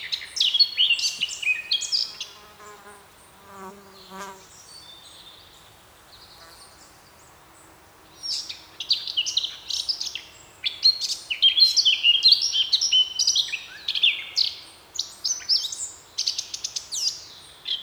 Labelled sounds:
Eurasian Blackcap (Sylvia atricapilla)
- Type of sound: song